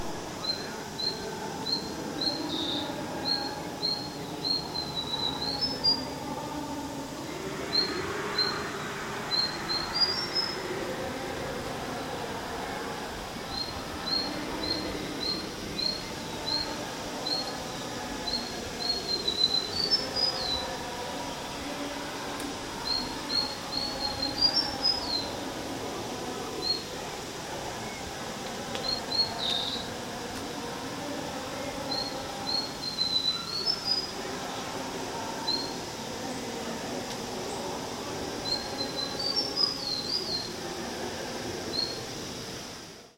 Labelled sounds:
Little Pied Flycatcher (Ficedula westermanni)
- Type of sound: song
- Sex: male
- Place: Mt Merapi, Java, Indonesia
- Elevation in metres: 1900
- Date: 2015-04-04 09:30